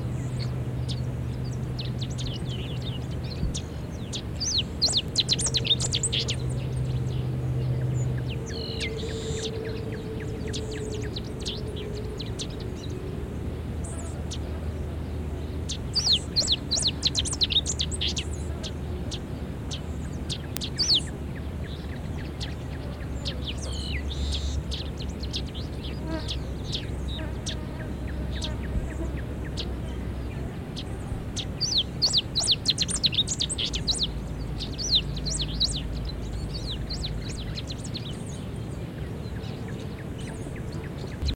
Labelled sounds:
Chestnut-throated Seedeater (Sporophila telasco)
- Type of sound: song